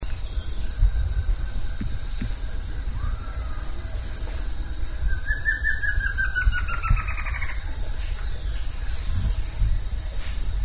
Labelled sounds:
Plain Antvireo (Dysithamnus mentalis)
- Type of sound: song
- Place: San Bernardo (Cundinamarca), Colombia
- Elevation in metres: 2500
- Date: 2008-08-03 06:17